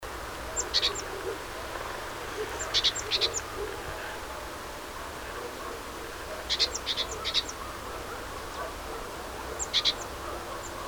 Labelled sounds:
Great Tit (Parus major)
- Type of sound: song, hostile song
- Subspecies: major
- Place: Poland Jabłonna (near Gmina Jabłonna), Legionowo County, Masovian Voivodeship, Poland
- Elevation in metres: 80
- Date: 2013-03-27 15:40